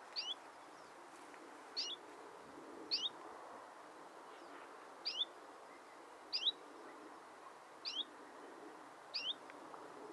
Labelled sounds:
Common Chiffchaff (Phylloscopus collybita)
- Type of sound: call